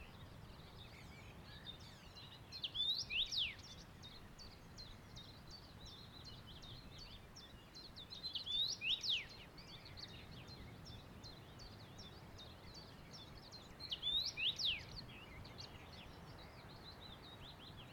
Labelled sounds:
Common Rosefinch (Carpodacus erythrinus)
- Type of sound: song
- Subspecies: erythrinus
- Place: Rostock (near Graal-Müritz), Mecklenburg-Vorpommern, Germany
- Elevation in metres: 0
- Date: 2016-06-15 04:30
- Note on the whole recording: Adult male changing from short song to long song